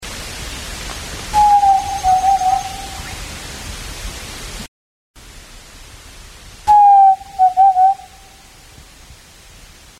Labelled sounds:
Yellow-legged Tinamou (Crypturellus noctivagus)
- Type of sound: song
- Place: Reserva Biológica de Sooretama, ES, Brazil
- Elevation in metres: 60
- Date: 1997-11-10 17:00
- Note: humid forest - two vocalizations by a bird recorded at 5m distance - bird stretched its neck and pointed bill upwards with each call - unfortunately VOR (Voice Operated Recording) switched on